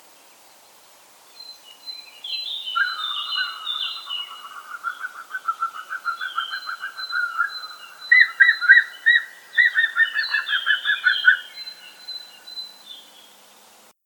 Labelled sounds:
Bonelli's Eagle (Aquila fasciata)
- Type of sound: call
- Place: Paca, France
- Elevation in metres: 400
- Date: 2022-03-07 07:00